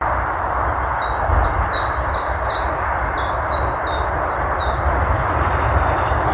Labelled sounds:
Common Chiffchaff (Phylloscopus collybita)
- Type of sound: song
- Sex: male
- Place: Osijek, Općina Osijek, Osječko-baranjska županija, Croatia
- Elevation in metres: 30
- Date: 2021-04-29 15:00